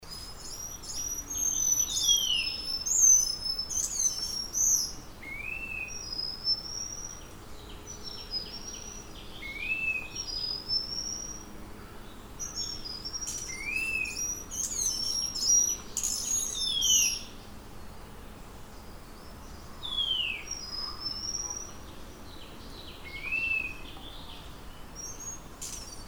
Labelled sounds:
Rufous-browed Flycatcher (Anthipes solitaris)
- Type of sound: song
- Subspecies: malayana
- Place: Gunung Berembun, Cameron Highlands, Pahang, Malaysia
- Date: 2010-06-03 8:00
- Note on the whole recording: Along trail 7. Bird not seen